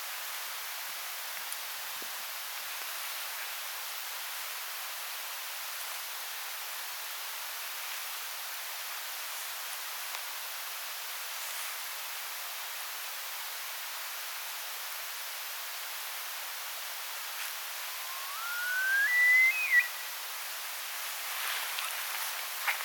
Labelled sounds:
Himalayan Snowcock (Tetraogallus himalayensis)
- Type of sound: call